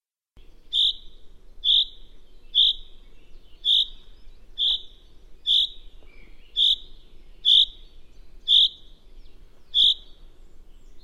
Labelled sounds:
Common Chaffinch (Fringilla coelebs)
- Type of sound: call
- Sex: male
- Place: Malá Morava, Jeřáb hill, Czech Republic
- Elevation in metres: 900
- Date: 2012-05-27 08:05
- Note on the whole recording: In a spruce forest